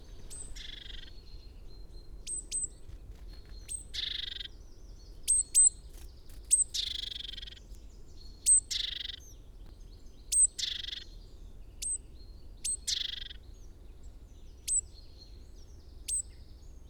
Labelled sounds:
Eurasian Blue Tit (Cyanistes caeruleus)
- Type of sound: call
- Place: Ryedale District (near West Heslerton), North Yorkshire, England, United Kingdom
- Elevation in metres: 170
- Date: 2015-03-15 07:35